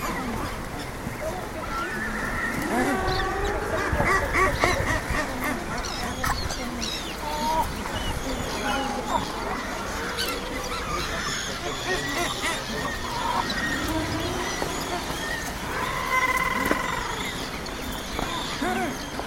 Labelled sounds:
Common Murre (Uria aalge)
- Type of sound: begging call, call
- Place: Inner Farne, United Kingdom
- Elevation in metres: 0
- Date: 2014-06-30 14:00
- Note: various calls from a colony